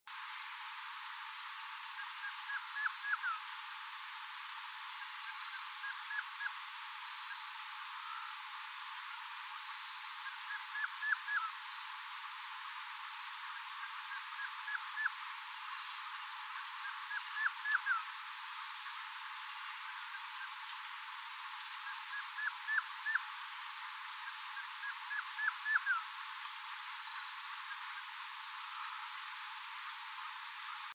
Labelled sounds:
Least Nighthawk (Chordeiles pusillus)
- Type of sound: song
- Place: Ciudad Pérdida/ Puerto Santander, Amazonas, Colombia
- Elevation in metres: 320
- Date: 2022-02-17 19:30